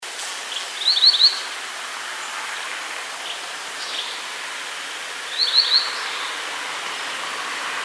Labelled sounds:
Long-tailed Minivet (Pericrocotus ethologus)
- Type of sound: song?
- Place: Bei Mu-Ping area, Wolong-Balang Shan highway, Sichuan, China
- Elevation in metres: 3200
- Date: 2006-04-27 15:00